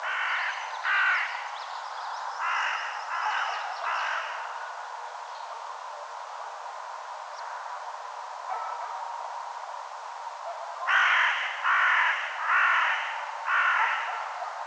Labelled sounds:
Carrion Crow (Corvus corone)
- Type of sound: call
- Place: Baikal Ringing Station, Tankhoy, Irkutsk, Russian Federation
- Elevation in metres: 440
- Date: 2018-06-08 05:52